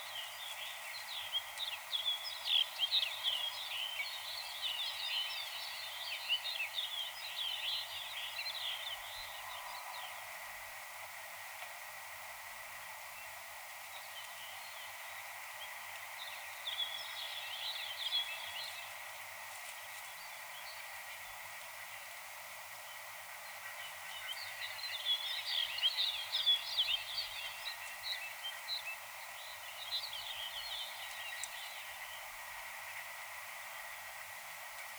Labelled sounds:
Snow Bunting (Plectrophenax nivalis)
- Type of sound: song